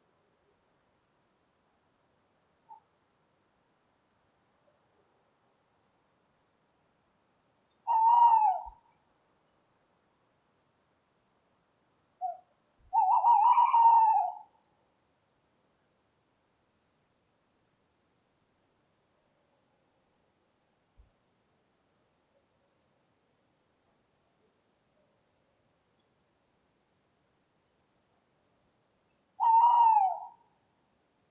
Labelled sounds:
Tawny Owl (Strix aluco)